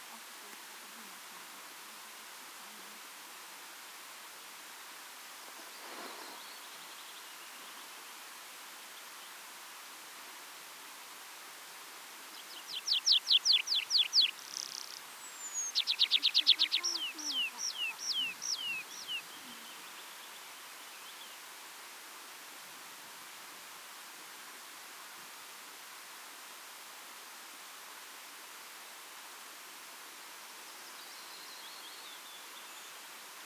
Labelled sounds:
Tree Pipit (Anthus trivialis)